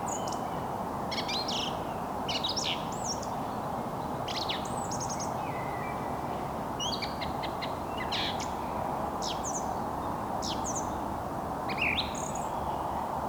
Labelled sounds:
Song Thrush (Turdus philomelos)
- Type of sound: song